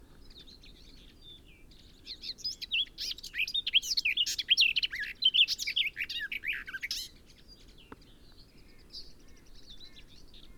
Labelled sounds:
Garden Warbler (Sylvia borin)
- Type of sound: call
- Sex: male
- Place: Ryedale District (near Helperthorpe), North Yorkshire, England, United Kingdom
- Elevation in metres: 80
- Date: 2013-06-01 06:05